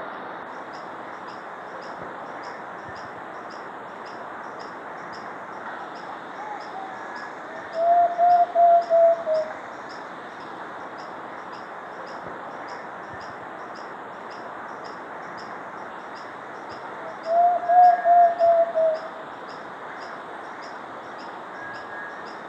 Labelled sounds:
Thrush-like Antpitta (Myrmothera campanisona)